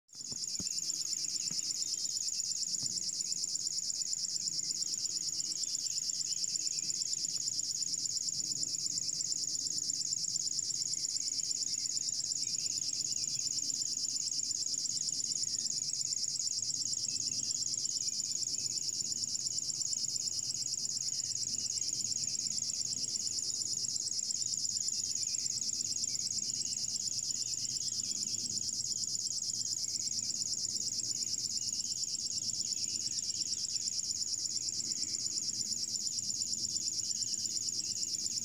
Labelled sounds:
River Warbler (Locustella fluviatilis)
- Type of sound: song
- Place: Scherpenheuvel-Zichem, Vlaams-Brabant, Vlaanderen, Belgium
- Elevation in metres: 20
- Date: 2019-06-23 04:50